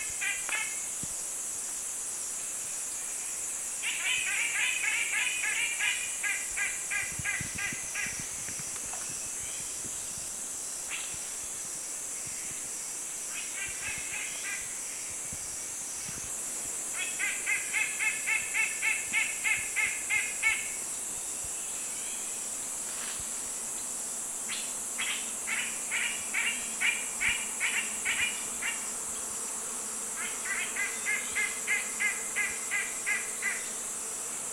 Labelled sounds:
White-throated Bulbul (Alophoixus flaveolus)
- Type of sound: call